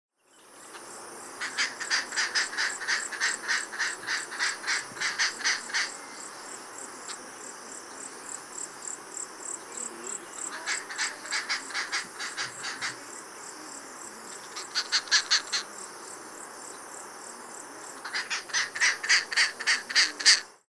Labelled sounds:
Arrow-marked Babbler (Turdoides jardineii)